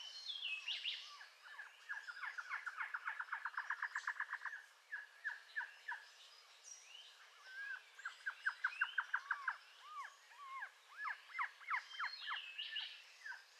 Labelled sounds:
Citreoline Trogon (Trogon citreolus)